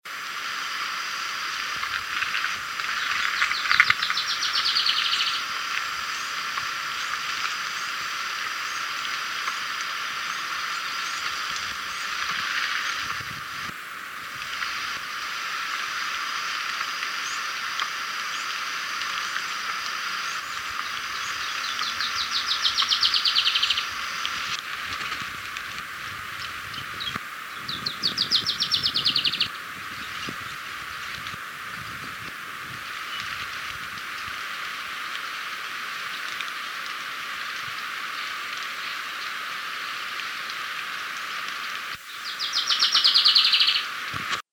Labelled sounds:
Black-crested Warbler (Myiothlypis nigrocristata)
- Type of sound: song
- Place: Parque Nacional Natural Chingaza, Cundinamarca, Colombia
- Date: 2011-05-08